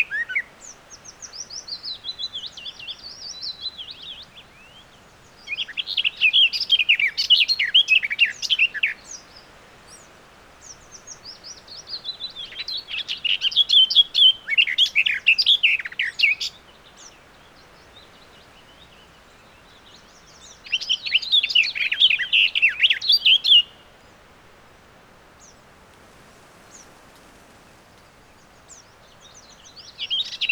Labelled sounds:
Garden Warbler (Sylvia borin)